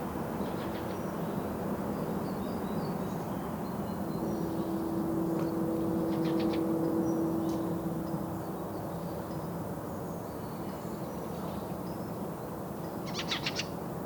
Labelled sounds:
Fieldfare (Turdus pilaris)
- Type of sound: flight call
- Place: Arnhem, Arnhem, Gelderland, Netherlands
- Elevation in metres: 10
- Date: 2015-10-31 07:17